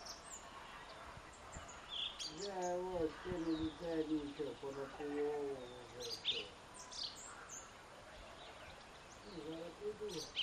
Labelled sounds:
Song Thrush (Turdus philomelos)
- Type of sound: song